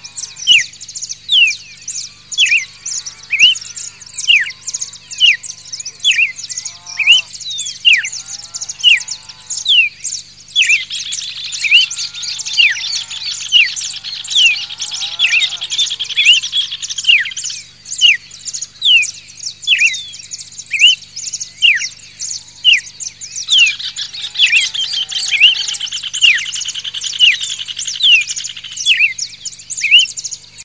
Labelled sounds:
Red-crested Cardinal (Paroaria coronata)
- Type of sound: song